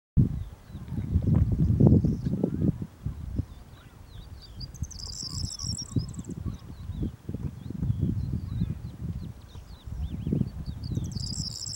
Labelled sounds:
Corn Bunting (Emberiza calandra)
- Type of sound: song
- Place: Drăgășani, Municipiul Drăgășani, Județul Vâlcea, Romania
- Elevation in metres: 160
- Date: 2015-03-12 17:30